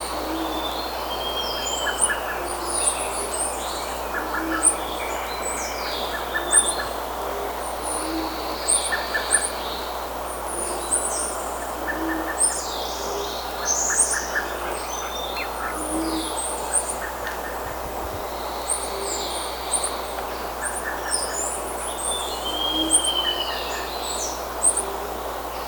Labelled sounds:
Slaty-crowned Antpitta (Grallaricula nana)
- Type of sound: song
- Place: Reserva La Montaña, Alto Quindío, Salento, Quindío, Colombia
- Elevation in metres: 2800
- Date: 2008-08-01 06:00
- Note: OHM035A 1649